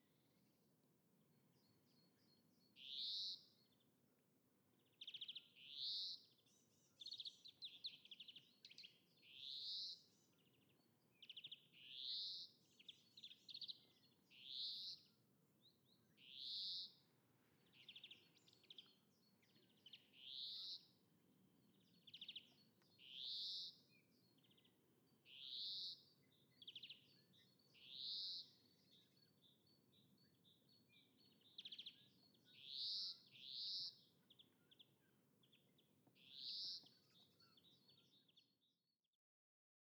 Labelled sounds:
European Greenfinch (Chloris chloris)
- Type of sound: song